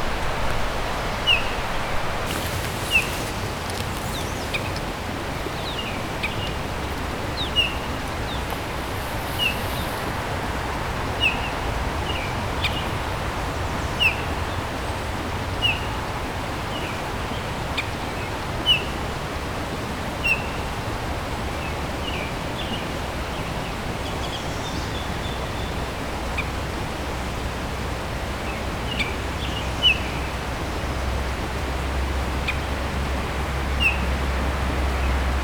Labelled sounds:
Bullock's Oriole (Icterus bullockii)